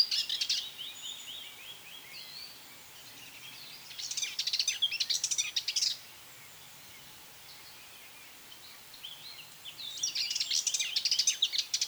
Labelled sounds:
Subalpine Warbler (Sylvia cantillans)
- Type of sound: song